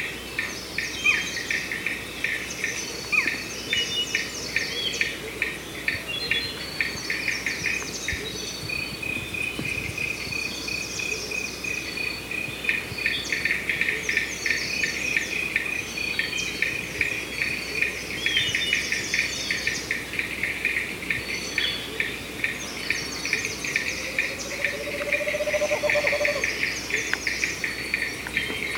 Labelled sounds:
Scaled Antpitta (Grallaria guatimalensis)
- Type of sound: song